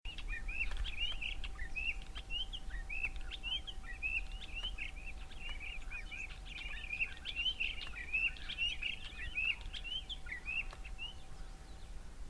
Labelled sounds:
Ant-eating Chat (Myrmecocichla formicivora)
- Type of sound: call
- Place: Cradock, Stormberg District, Eastern Cape, South Africa
- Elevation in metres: 1300
- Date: 2016-04-16 11:30